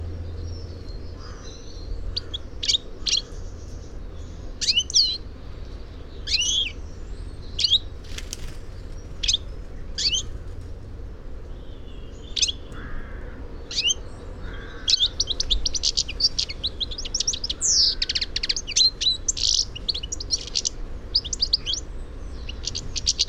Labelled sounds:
European Goldfinch (Carduelis carduelis)
- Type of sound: imitation, song
- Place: Ireland (near Cobh), Cork, County Cork, Ireland
- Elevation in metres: 30
- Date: 2021-02-21 12:00
- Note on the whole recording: Song from a single bird with mimicry of Linnet (0:17.9) & Chaffinch (0:18.7)